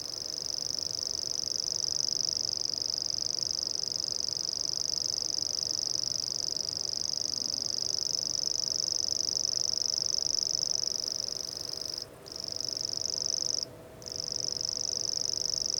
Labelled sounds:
Common Grasshopper Warbler (Locustella naevia)
- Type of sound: song